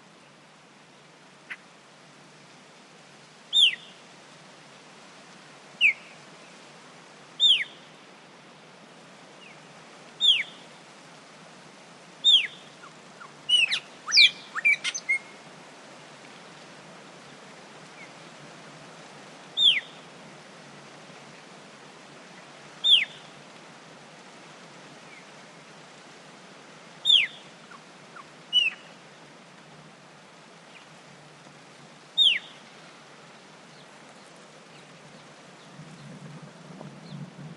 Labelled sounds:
Chopi Blackbird (Gnorimopsar chopi)
- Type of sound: call